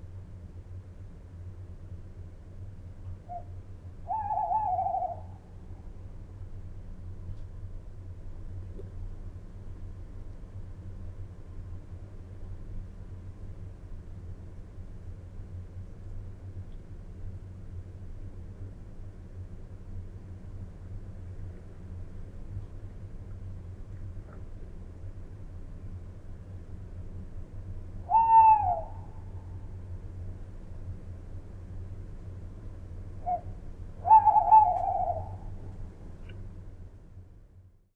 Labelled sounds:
Tawny Owl (Strix aluco)
- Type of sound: song